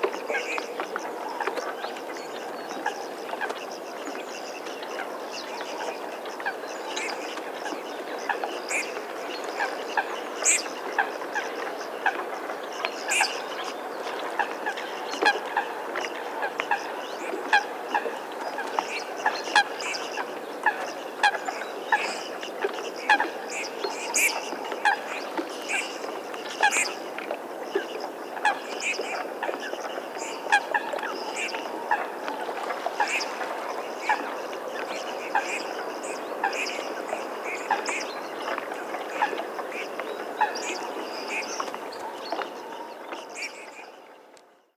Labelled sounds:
Red-crested Pochard (Netta rufina)
- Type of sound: call